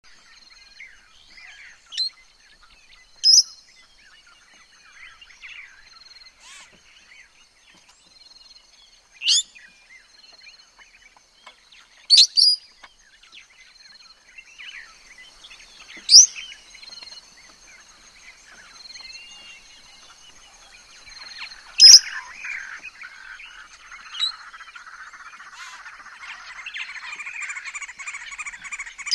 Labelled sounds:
Meyer's Parrot (Poicephalus meyeri)
- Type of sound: call
- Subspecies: saturatus
- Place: Lake Mburo National Park, Uganda
- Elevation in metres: 1255
- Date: 2015-09-10 17:59